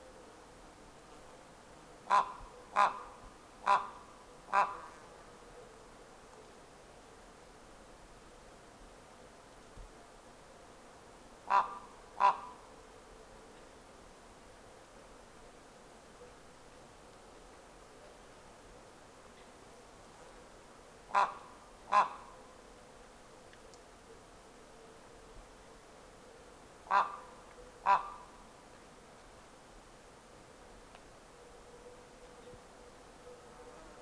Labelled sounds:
Northern Raven (Corvus corax)
- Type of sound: call